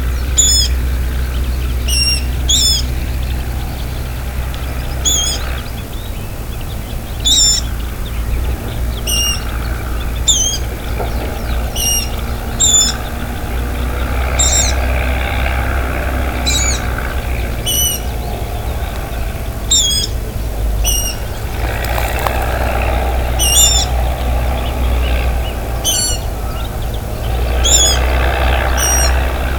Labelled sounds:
Water Rail (Rallus aquaticus)